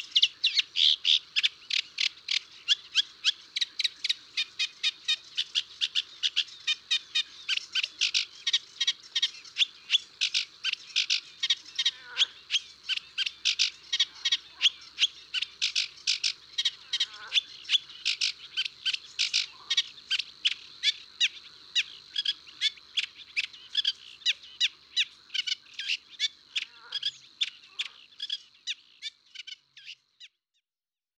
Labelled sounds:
Eurasian Reed Warbler (Acrocephalus scirpaceus)
- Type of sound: song